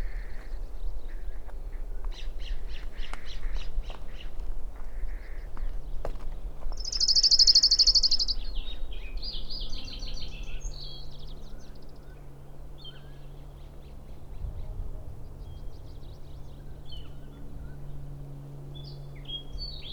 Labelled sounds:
Orange-crowned Warbler (Leiothlypis celata)
- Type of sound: song